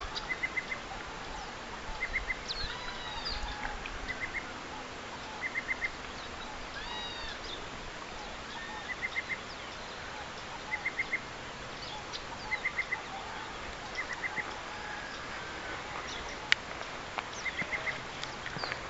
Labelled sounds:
Northern White-fringed Antwren (Formicivora intermedia)
- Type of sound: call
- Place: Bachaquero, Venezuela
- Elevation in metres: 0
- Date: 2011-03-14 10:00